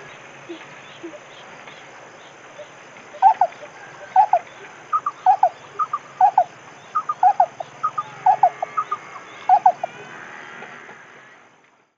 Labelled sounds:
Lesser Coucal (Centropus bengalensis)
- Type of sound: song